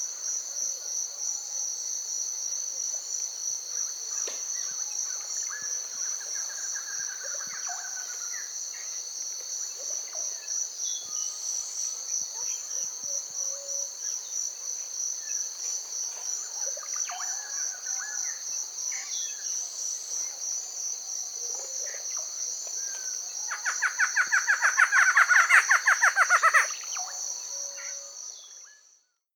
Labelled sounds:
Barred Antshrike (Thamnophilus doliatus)
- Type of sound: song